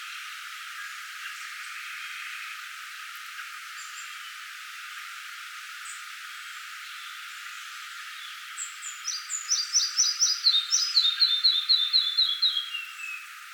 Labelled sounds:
Red-breasted Flycatcher (Ficedula parva)
- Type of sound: song